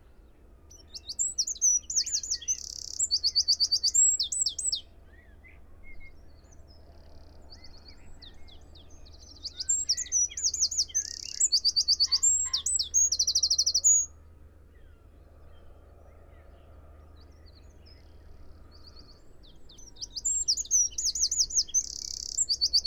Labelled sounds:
Eurasian Wren (Troglodytes troglodytes)
- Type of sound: song